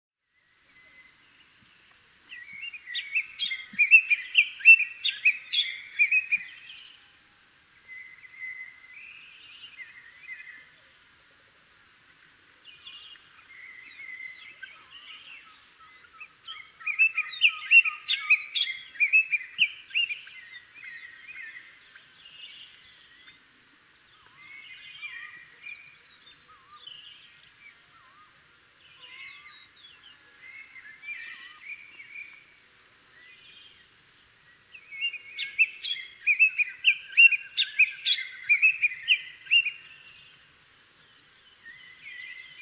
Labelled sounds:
Black-faced Tanager (Schistochlamys melanopis)
- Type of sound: song
- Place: AM Suriname Zanderij, Airport area
- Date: 2009-03-14